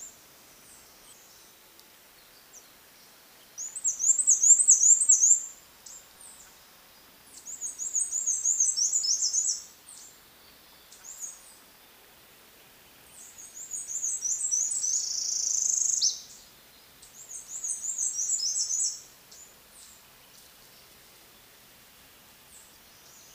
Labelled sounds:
Black-and-white Warbler (Mniotilta varia)
- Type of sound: song